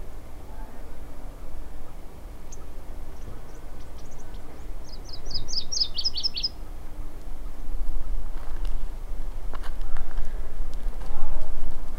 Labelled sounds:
Virginia's Warbler (Leiothlypis virginiae)
- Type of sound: song